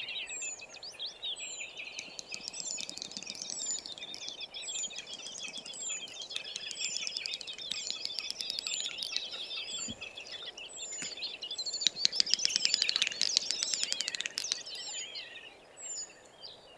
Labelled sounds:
Great Snipe (Gallinago media)
- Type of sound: lekking display male